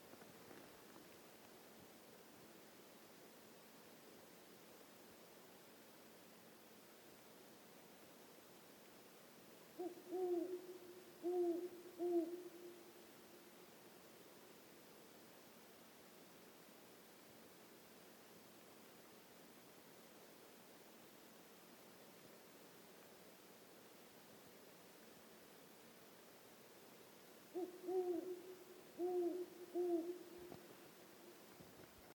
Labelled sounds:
Great Horned Owl (Bubo virginianus)
- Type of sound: song